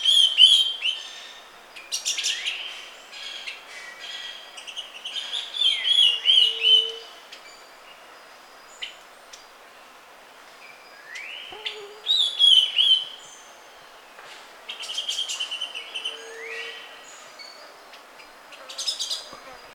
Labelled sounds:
Red-crowned Ant Tanager (Habia rubica)
- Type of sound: song